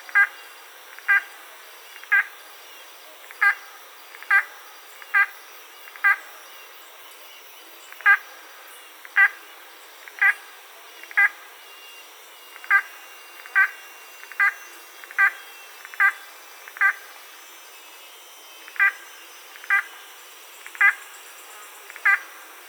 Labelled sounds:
Rio de Janeiro Antbird (Cercomacra brasiliana)
- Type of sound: song